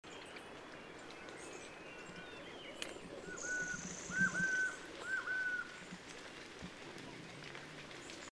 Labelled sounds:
Golden-headed Quetzal (Pharomachrus auriceps)
- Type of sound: song
- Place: Bosque Paja Blanca, Chotas, Cajamarca, Peru
- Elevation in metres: 3000
- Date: 2008-08-07 7:15